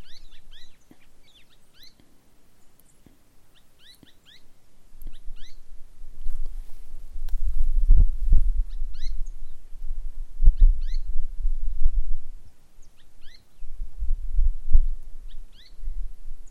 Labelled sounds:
Azara's Spinetail (Synallaxis azarae)
- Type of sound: call